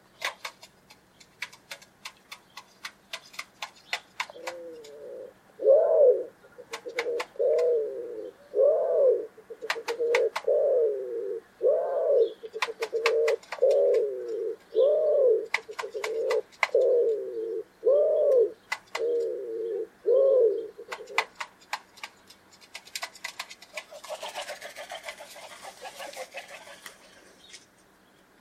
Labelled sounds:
Common Wood Pigeon (Columba palumbus)
- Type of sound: song
- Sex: male
- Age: adult
- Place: Berlin-Kreuzberg, Germany
- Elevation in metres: 40
- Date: 2022-06-22 08:30
- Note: Song of a Common woodpigeon (Columba palumbus) perching on an eaves in presence of Hooded crows (Corvus cornix). Urban enviroment with basswood, maple and plane trees and various bushes nearby. Clear sky, ca. 20° C, light wind from sw. Recorded with a small hidden recorder close to the birds at a feeding place. NR and HPF applied